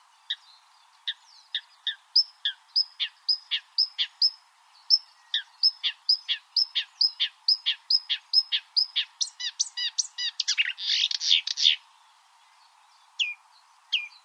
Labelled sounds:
Marsh Warbler (Acrocephalus palustris)
- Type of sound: song